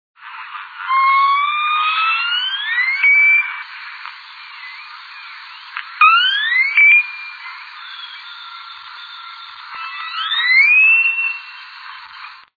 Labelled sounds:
Great-tailed Grackle (Quiscalus mexicanus)
- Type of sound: song
- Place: Mexico